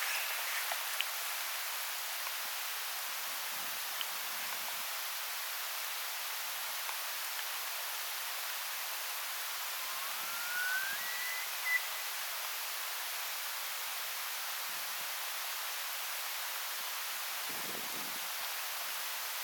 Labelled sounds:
Himalayan Snowcock (Tetraogallus himalayensis)
- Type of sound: call